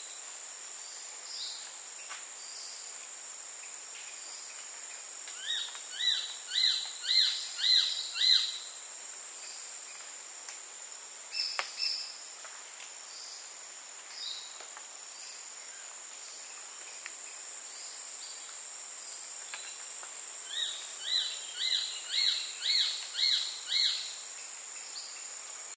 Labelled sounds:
Roadside Hawk (Rupornis magnirostris)
- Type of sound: call